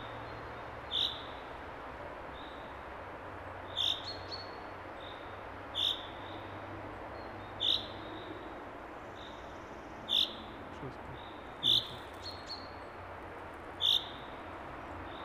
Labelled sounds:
Common Chaffinch (Fringilla coelebs)